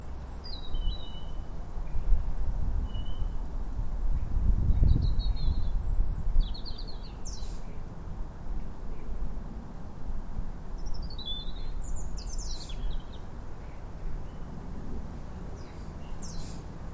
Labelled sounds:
European Robin (Erithacus rubecula)
- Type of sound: song
- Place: Woodford, London, United Kingdom
- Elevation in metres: 30
- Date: 2012-02-19 11:19